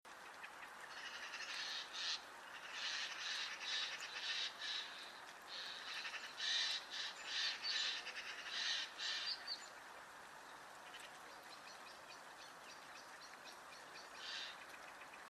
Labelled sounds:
Eurasian Jay (Garrulus glandarius)
- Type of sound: alarm call
- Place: Neuenheimer Feld, Rhein-Neckar-Kreis (near Heidelberg), Karlsruhe, Baden-Württemberg, Germany
- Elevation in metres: 110
- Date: 2018-12-31 10:36